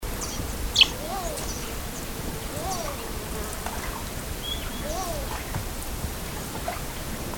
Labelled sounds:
Moreno's Ground Dove (Metriopelia morenoi)
- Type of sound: song
- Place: La Rioja: Tres Piedras, Serranías del Famatina, Argentina
- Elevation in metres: 3270
- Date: 2019-11-03 13:04
- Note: male walking around female with tail cocked, but song also heard from groups just sitting